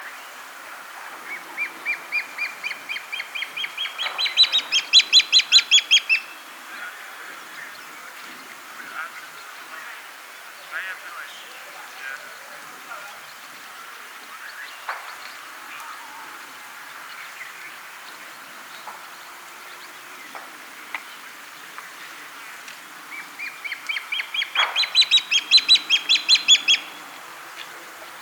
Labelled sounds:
African Pied Hornbill (Lophoceros fasciatus)
- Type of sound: alarm call, call, song
- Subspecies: semifasciatus
- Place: Erunwon (near Ijebu Ode), Ijebu ode, Ogun State, Nigeria
- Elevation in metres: 70
- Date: 2018-01-29 18:00
- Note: two typical call series